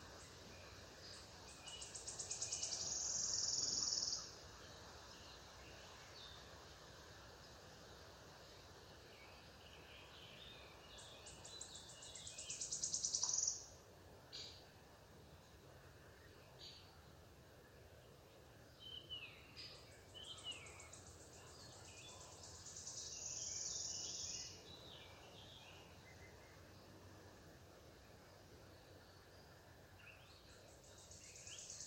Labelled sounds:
Wood Warbler (Phylloscopus sibilatrix)
- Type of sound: song